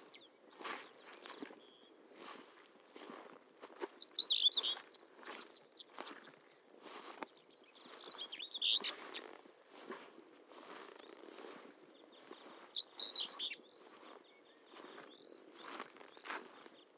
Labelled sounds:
Common Whitethroat (Curruca communis)